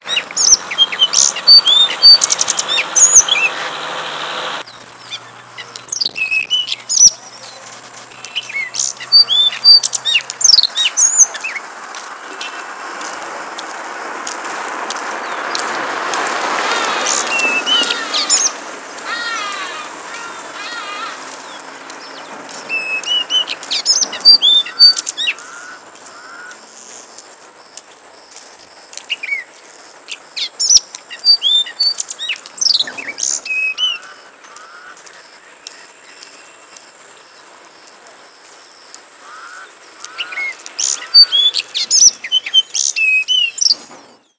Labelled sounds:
Ruaha Chat (Myrmecocichla collaris)
- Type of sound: song
- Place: Rubanda, Kabale, Western Region, Uganda
- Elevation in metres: 2000
- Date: 2018-03-16 08:30